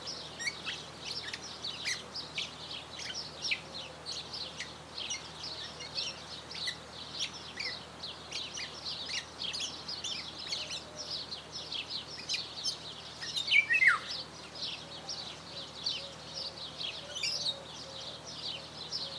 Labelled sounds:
Eurasian Golden Oriole (Oriolus oriolus)
- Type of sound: song